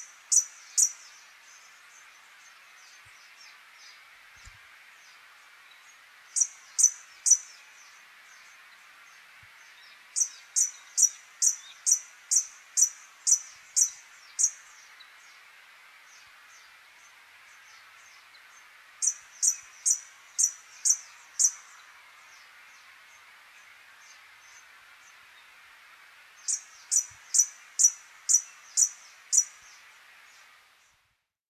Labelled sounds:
Sparkling Violetear (Colibri coruscans)
- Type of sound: song